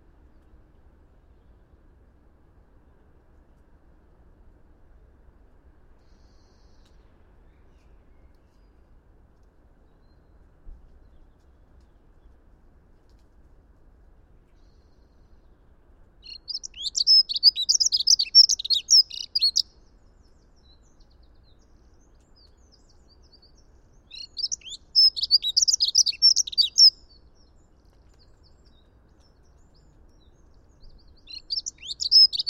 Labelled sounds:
Dunnock (Prunella modularis)
- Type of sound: song